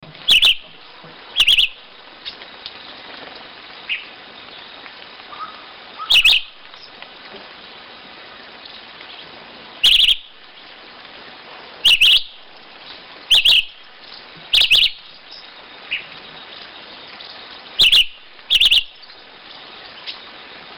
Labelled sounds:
Chivi Vireo (Vireo chivi)
- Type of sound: song
- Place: Gleba maior Reserva Biológica Estadual do Sassafrás, Doutor Pedrinho, Santa Catarina, Brazil
- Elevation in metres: 920
- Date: 2007-02-04 9:50